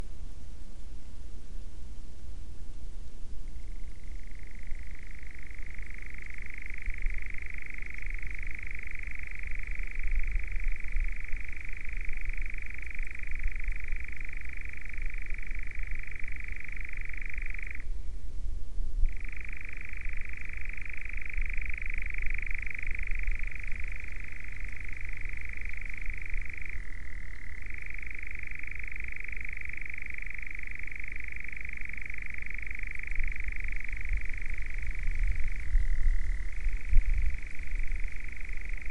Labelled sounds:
European Nightjar (Caprimulgus europaeus)
- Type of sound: song
- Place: Bishops Wood, near Chipnall, Shropshire/Staffordshire, England, United Kingdom
- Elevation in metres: 140
- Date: 2020-05-29 03:30